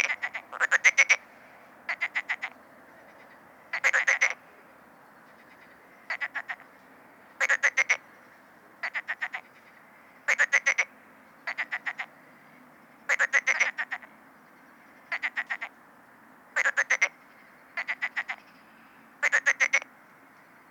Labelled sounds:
Marsh Frog (Pelophylax ridibundus)
- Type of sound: advertisement call